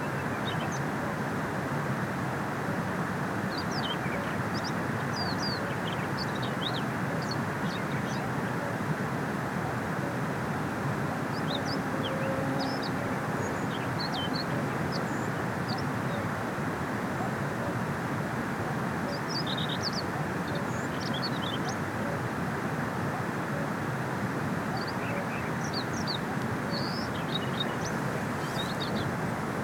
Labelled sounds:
Siberian Rubythroat (Calliope calliope)